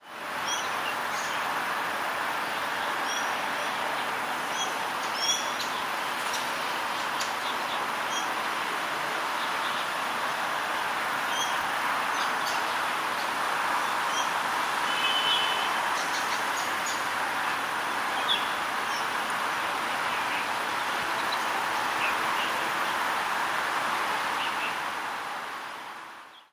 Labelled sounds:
Chinese Blackbird (Turdus mandarinus)
- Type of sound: call
- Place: Yancheng Shi, Jiangsu Sheng, China
- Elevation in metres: 0
- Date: 2018-11-16 07:30